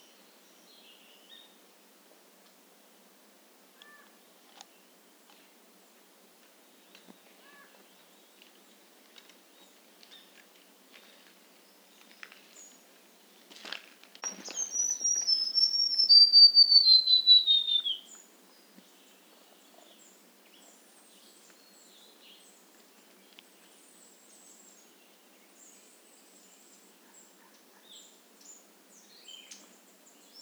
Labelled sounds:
White-rimmed Warbler (Myiothlypis leucoblephara)